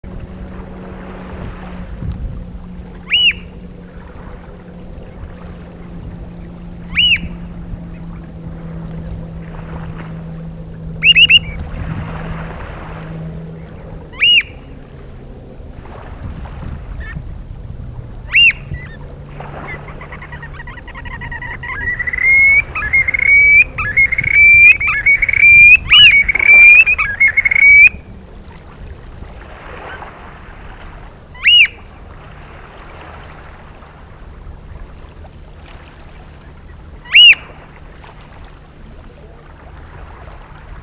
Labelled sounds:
Eurasian Oystercatcher (Haematopus ostralegus)
- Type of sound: call
- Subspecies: longipes
- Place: Mariinsko-Posadskiy rayon, Chuvashia, Russian Federation
- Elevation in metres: 50
- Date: 2017-05-23 23:00